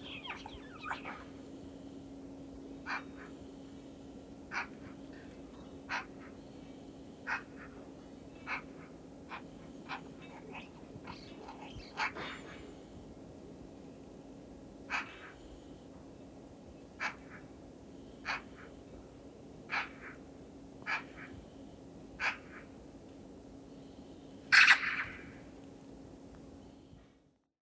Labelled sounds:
Eurasian Magpie (Pica pica)